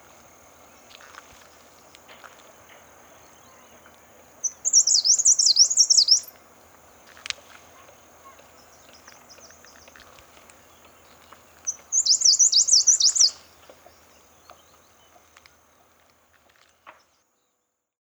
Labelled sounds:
Blyth's Leaf Warbler (Phylloscopus reguloides)
- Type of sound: song